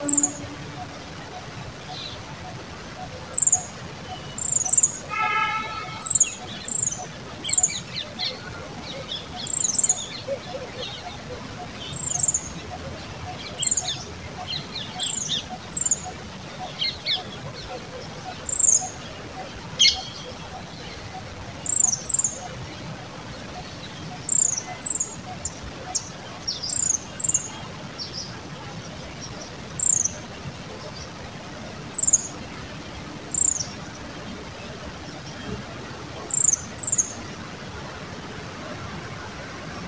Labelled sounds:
Pale-billed Flowerpecker (Dicaeum erythrorhynchos)
- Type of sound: call, song
- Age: adult
- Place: Jabalpur, Jabalpur, Madhya Pradesh, India
- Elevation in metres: 420
- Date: 2020-02-06 07:00